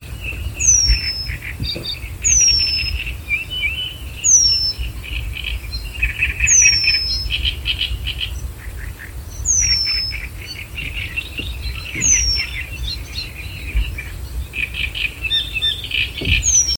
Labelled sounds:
Eurasian Penduline Tit (Remiz pendulinus)
- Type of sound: call
- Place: Donji Miholjac, Općina Donji Miholjac, Osječko-baranjska županija, Croatia
- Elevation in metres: 90
- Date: 2021-06-02 07:30